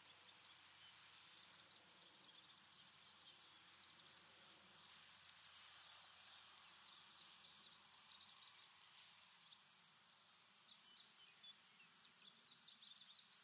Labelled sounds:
Grasshopper Sparrow (Ammodramus savannarum)
- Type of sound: song